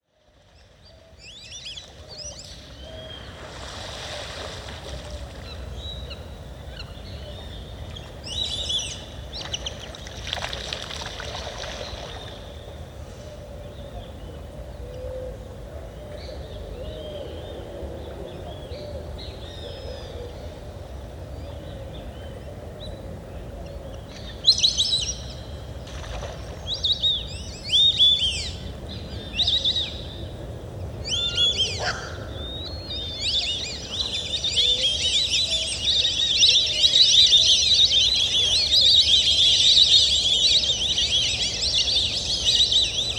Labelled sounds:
White-faced Whistling Duck (Dendrocygna viduata)
- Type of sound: call
- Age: adult
- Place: Zoológico Municipal de Guarulhos, Guarulhos, São Paulo, Brazil
- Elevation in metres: 750
- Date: 2020-06-30 06:50
- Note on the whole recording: Approximately 40 individuals calling at "lake 2" of Guarulhos Zoo. Recorded with cellphone and homemade parabolic